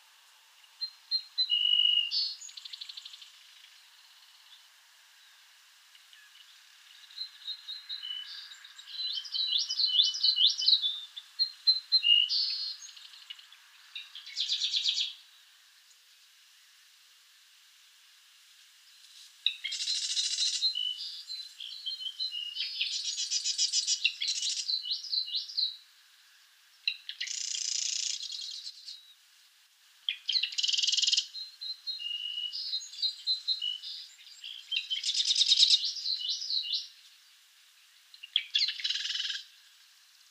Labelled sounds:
Common Yellowthroat (Geothlypis trichas)
- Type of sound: song